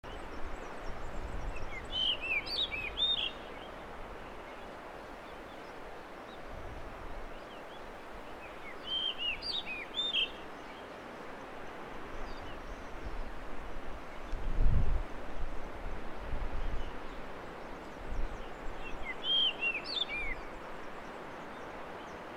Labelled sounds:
Cape Rock Thrush (Monticola rupestris)
- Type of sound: song
- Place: Rooi Els, Western Cape, South Africa
- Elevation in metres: 30
- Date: 2017-10-22 07:00
- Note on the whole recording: singing from rooftop, 20m distant